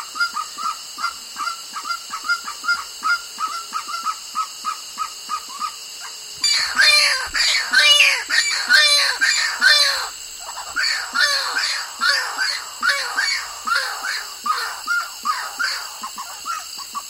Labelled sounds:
Pale-vented Bush-hen (Amaurornis moluccana)
- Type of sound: call